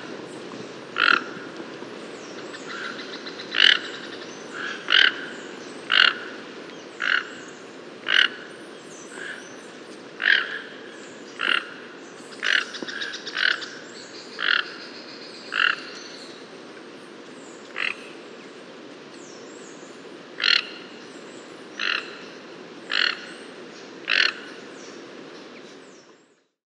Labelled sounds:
Toco Toucan (Ramphastos toco)
- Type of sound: call